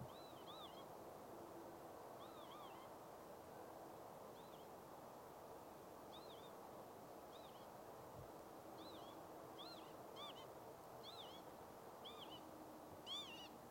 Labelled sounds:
Northern Lapwing (Vanellus vanellus)